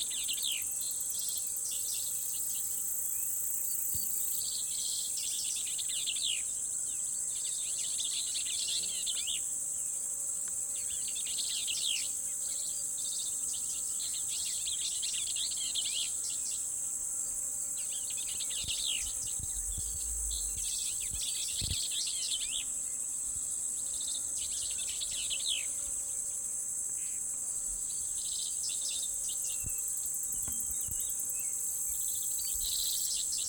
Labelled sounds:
Bell's Vireo (Vireo bellii)
- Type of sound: song